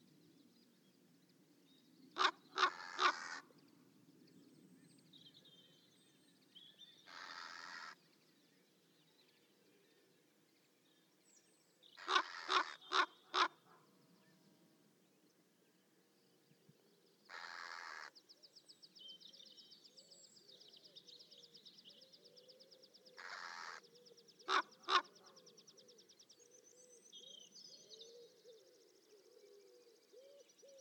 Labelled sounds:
Northern Raven (Corvus corax)
- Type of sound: call
- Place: Wicklow, County Wicklow, Ireland
- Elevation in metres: 0
- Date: 2022-05-03 09:00